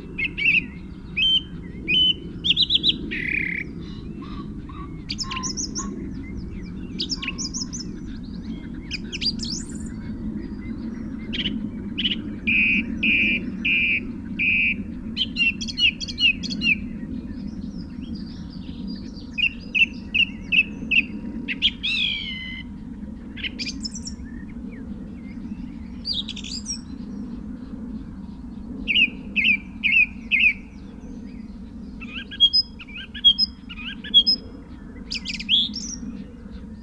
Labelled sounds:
Song Thrush (Turdus philomelos)
- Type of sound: song